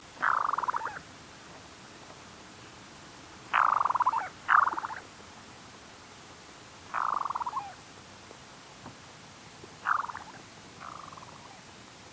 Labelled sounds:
Black-bellied Sandgrouse (Pterocles orientalis)
- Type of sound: flight call
- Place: Tagdilt Track, Boumalne du Dades, Morocco
- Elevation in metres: 1600
- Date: 2012-04-30 06:00